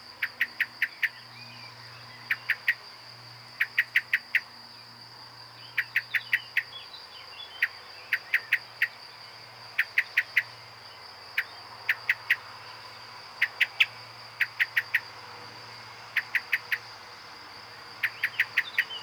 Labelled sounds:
Common Blackbird (Turdus merula)
- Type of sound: alarm call